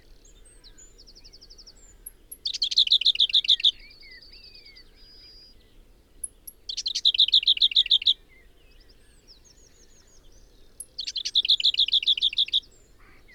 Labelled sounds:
Lesser Whitethroat (Curruca curruca)
- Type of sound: song